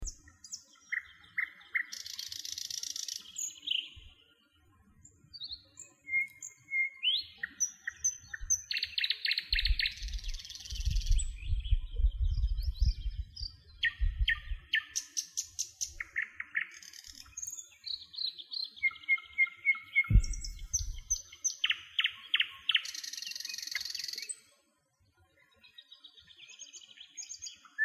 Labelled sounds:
Thrush Nightingale (Luscinia luscinia)
- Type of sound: song
- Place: Ässon, Örebro County, Sweden
- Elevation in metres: 20
- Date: 2019-05-19 17:00